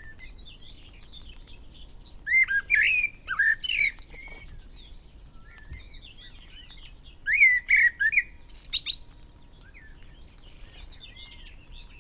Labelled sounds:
Common Blackbird (Turdus merula)
- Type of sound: song